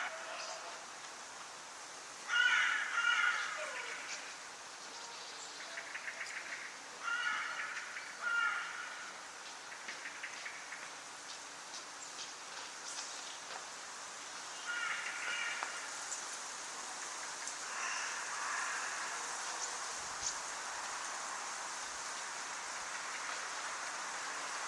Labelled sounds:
Carrion Crow (Corvus corone)
- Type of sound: flight call